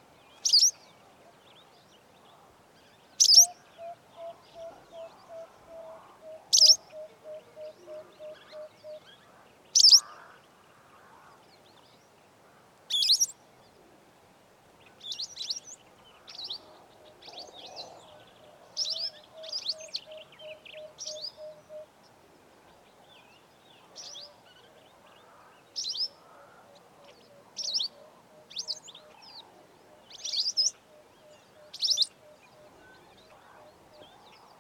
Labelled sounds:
Streaky-headed Seedeater (Crithagra gularis)
- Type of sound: call